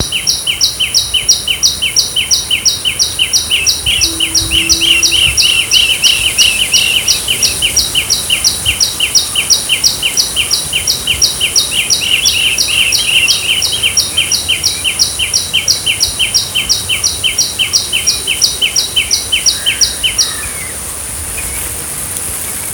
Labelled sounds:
Common Tailorbird (Orthotomus sutorius)
- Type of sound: call, song
- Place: Kunnam, Mavelikara, Alappuzha, India
- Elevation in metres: 10
- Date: 2016-04-17 08:30